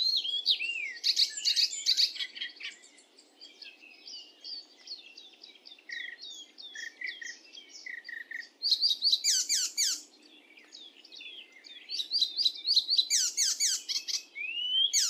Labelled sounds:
Icterine Warbler (Hippolais icterina)
- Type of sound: song